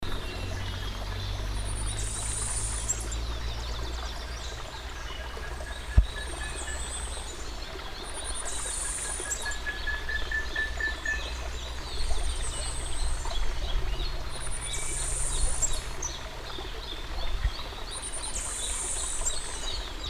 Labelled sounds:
Slaty Finch (Haplospiza rustica)
- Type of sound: song
- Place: AM Costa Rica Varablanca, Costa Rica
- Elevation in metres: 2000
- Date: 2012-04-21 5:25